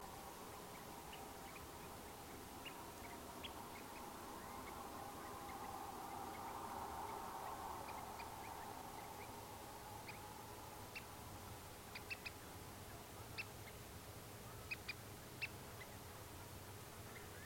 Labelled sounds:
Kentish Plover (Charadrius alexandrinus)
- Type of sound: call
- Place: Dashinchilen, Bulgan, Mongolia
- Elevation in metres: 950
- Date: 2017-05-29 18:00